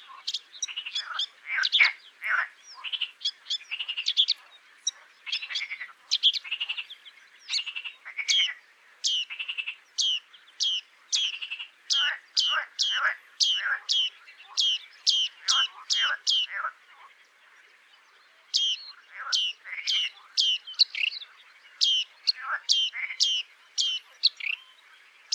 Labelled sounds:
Paddyfield Warbler (Acrocephalus agricola)
- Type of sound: song